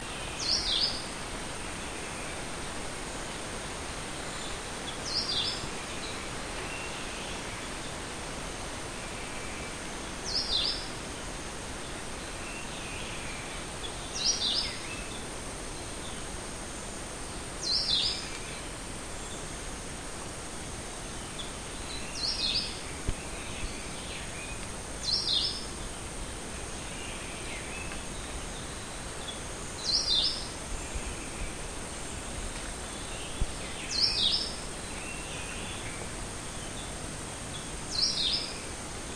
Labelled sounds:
Lesser Greenlet (Pachysylvia decurtata)
- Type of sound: song
- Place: Oaxaca, Mexico
- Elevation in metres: 90
- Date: 2013-07-19 11:00